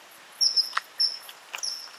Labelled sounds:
Common Kingfisher (Alcedo atthis)
- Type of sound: call
- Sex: male
- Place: Gmina Góra (near Ryczeń), górowski, Województwo dolnośląskie, Poland
- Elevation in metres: 90
- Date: 2019-07-27 18:00
- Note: Comments: None. Recording modifications: High-pass filter 1000 Hz, 12 dB. Normalized (DC offset, peak amplitude -2.0 dB). Modified using Audacity. Recorded using Huawei P30 Lite. Habitat (inc. vegetation and level): Barycz river with surrounding vegetation. Bird moving between vegetation and a wooden pole in the river. Behaviour: Bird flying around and calling. Call made in a close proximity of apparent bathing behaviour (quick, repeated leaps into water and back on the pole). Sex (with ID cues): Male. All black beak. Weather and other conditions: Slightly cloudy afternoon. Comments on other birds: N/A